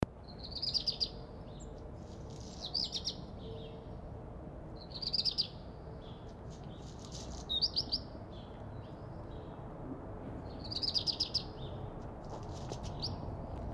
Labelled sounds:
Black Redstart (Phoenicurus ochruros)
- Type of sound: song
- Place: Rozvadiv, Mykolaivs'kyi district, L'vivs'ka oblast, Ukraine
- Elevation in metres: 260
- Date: 2020-10-06 16:00